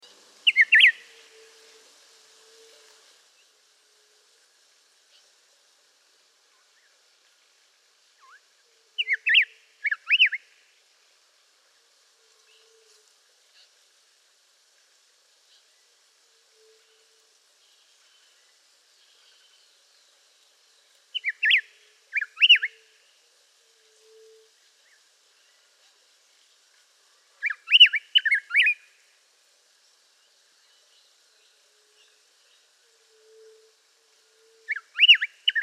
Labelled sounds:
Yellow Grosbeak (Pheucticus chrysopeplus)
- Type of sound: song
- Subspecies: chrysopeplus
- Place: Copala, Concordia, Sinaloa, Mexico
- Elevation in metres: 500
- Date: 2019-04-22 11:02
- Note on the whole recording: singing a simple song from a high, exposed perch